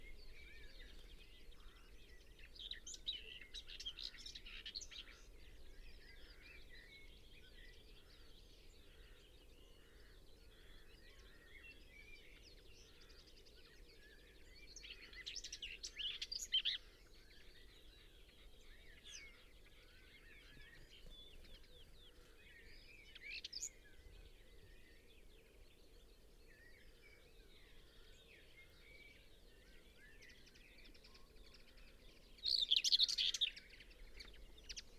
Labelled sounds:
Common Whitethroat (Curruca communis)
- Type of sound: song
- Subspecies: communis
- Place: Ryedale District (near Helperthorpe), North Yorkshire, England, United Kingdom
- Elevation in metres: 80
- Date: 2020-04-29 05:51